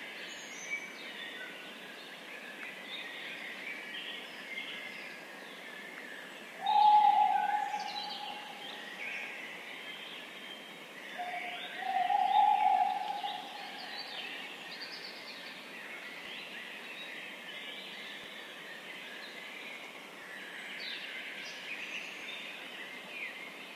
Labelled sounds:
Tawny Owl (Strix aluco)
- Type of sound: song